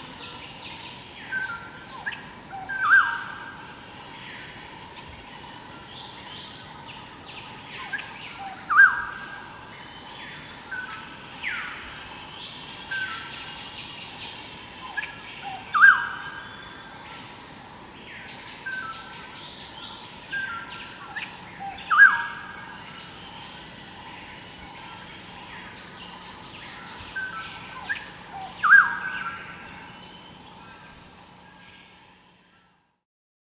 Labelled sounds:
Black-hooded Oriole (Oriolus xanthornus)
- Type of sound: song